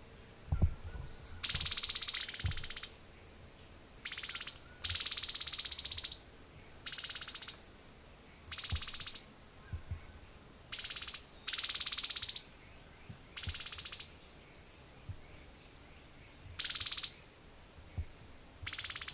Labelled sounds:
Grey-bellied Antbird (Ammonastes pelzelni)
- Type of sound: song